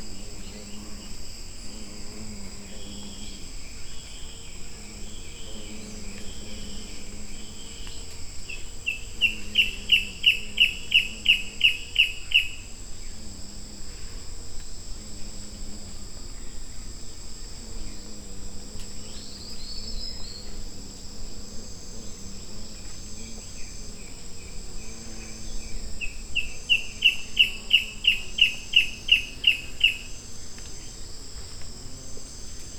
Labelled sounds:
Bamboo Antshrike (Cymbilaimus sanctaemariae)
- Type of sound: song